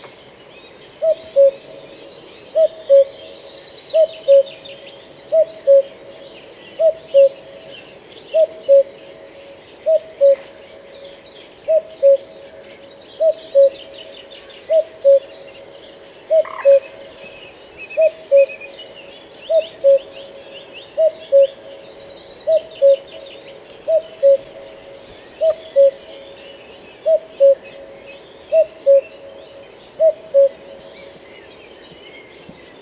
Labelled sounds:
Common Cuckoo (Cuculus canorus)
- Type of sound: song